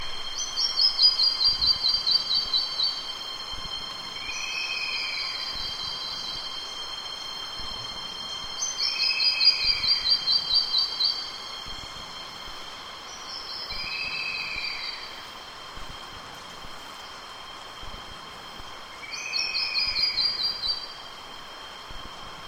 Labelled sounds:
Yellow-bellied Longbill (Toxorhamphus novaeguineae)
- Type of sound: song
- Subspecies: novaeguineae
- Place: Dabra, Southern Mamberamo basin, Papua, Indonesia
- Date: 2000-09-04 10:20